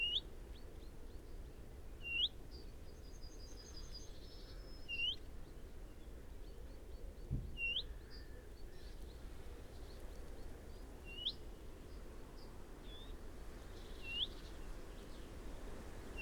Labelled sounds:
Willow Warbler (Phylloscopus trochilus)
- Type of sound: call
- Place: Ryedale District (near West Lutton), North Yorkshire, England, United Kingdom
- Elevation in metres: 100
- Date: 2016-07-01 06:28